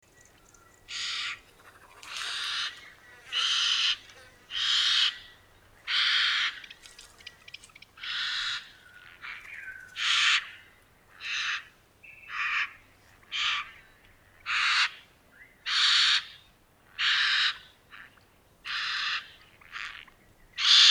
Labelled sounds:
Spotted Bowerbird (Chlamydera maculata)
- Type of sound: call
- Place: Eulo Bore, Queensland, Australia
- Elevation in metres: 190
- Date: 2016-01-07 07:00
- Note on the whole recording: calls from a single bird moving low through fairly open mulga